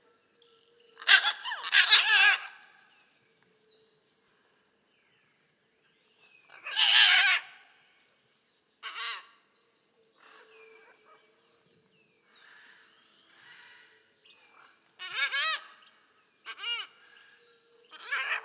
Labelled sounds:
Military Macaw (Ara militaris)
- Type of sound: call